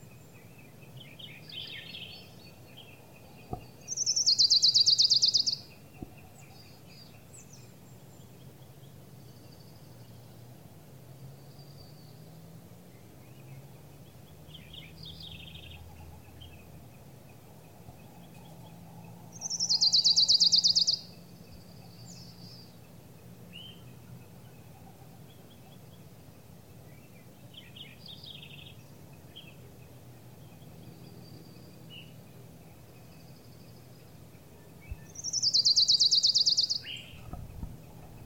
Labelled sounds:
Orange-crowned Warbler (Leiothlypis celata)
- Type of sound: song
- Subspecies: celata
- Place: Elmendorf Air Force Base, Anchorage, Alaska, United States
- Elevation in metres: 60
- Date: 2017-05-27 10:00